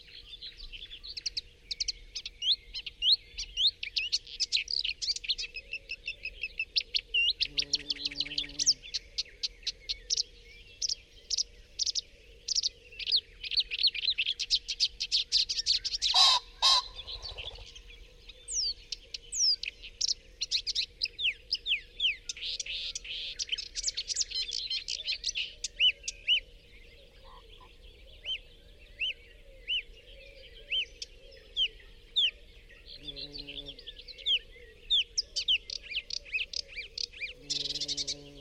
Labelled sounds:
Marsh Warbler (Acrocephalus palustris)
- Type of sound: song